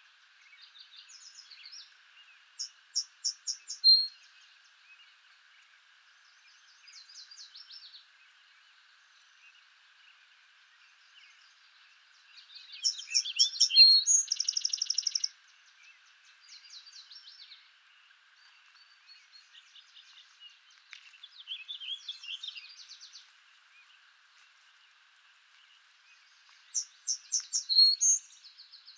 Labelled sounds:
Song Sparrow (Melospiza melodia)
- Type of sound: song